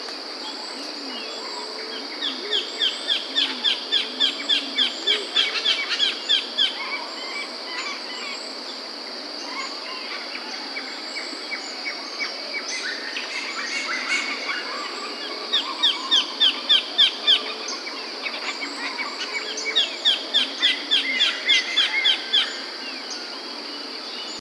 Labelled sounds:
Collared Kingfisher (Todiramphus chloris)
- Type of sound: song